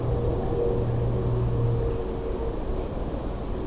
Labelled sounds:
Spotted Flycatcher (Muscicapa striata)
- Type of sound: flight call, nocturnal flight call
- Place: Great Britain (near Winchester), Hampshire, England, United Kingdom
- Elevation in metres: 40
- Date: 2020-05-22 02:33